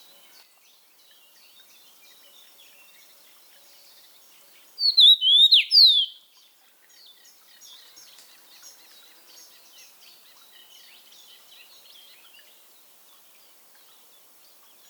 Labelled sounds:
Common Rosefinch (Carpodacus erythrinus)